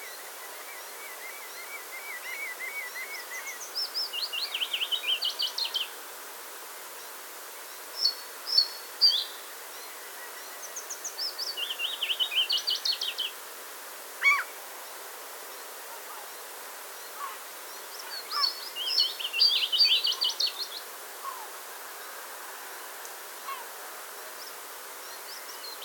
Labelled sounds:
Willow Warbler (Phylloscopus trochilus)
- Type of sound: song